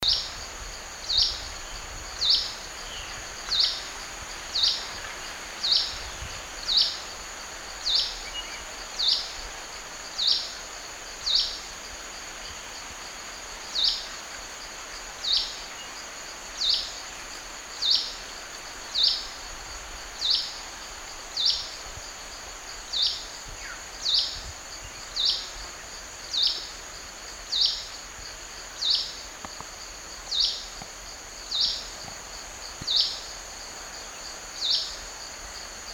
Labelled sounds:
Brown Prinia (Prinia polychroa)
- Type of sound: alarm call
- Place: Tambon Nam Nao, Amphoe Nam Nao, Chang Wat Phetchabun, Thailand
- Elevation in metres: 850
- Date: 2017-08-29 09:00
- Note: There was a pair of Brown Prinias around. They had a soft contact call but what caught my attention was a stronger call which I think may be an alarm call. As I recorded it and played it back the birds broke out in song which I assume is a territorial vocalization towards an intruder?